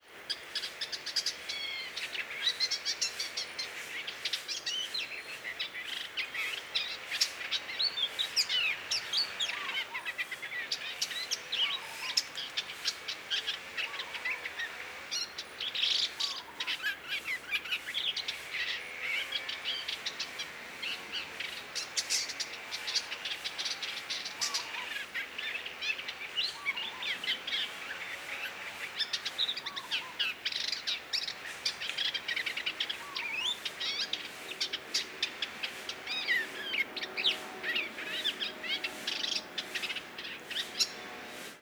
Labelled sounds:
Thick-billed Warbler (Arundinax aedon)
- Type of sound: song
- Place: Bang Pu Mai, Samut Prakan, Thailand
- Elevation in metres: 0
- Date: 2018-04-27 09:43